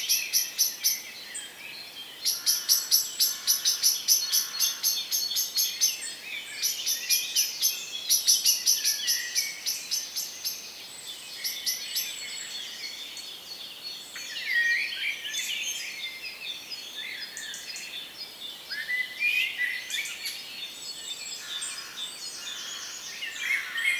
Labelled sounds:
Common Blackbird (Turdus merula)
- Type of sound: alarm call